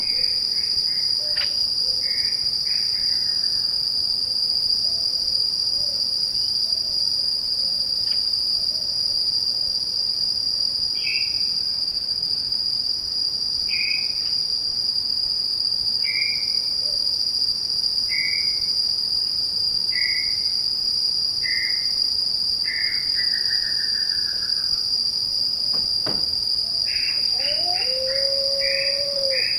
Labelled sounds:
Tataupa Tinamou (Crypturellus tataupa)
- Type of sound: call, song
- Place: Pilcomayo, Formosa, Argentina
- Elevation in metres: 80
- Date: 2018-04-19 08:00